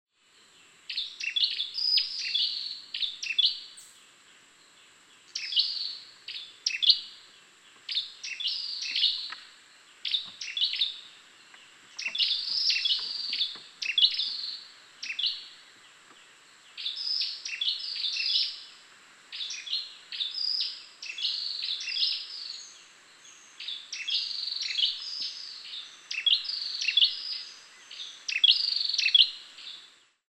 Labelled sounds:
Ashy Tailorbird (Orthotomus ruficeps)
- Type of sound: song
- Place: Lower Kinabatangan River, Sabah, Borneo, Malaysia
- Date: 2017-02-12 11:00